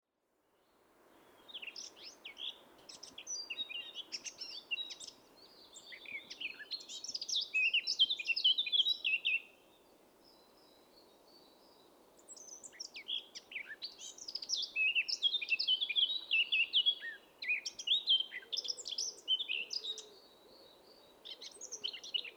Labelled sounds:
Eurasian Blackcap (Sylvia atricapilla)
- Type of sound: song
- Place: Høsbjør, Ringsaker, County of Hedmark, Norway
- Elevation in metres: 150
- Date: 2018-05-26 06:18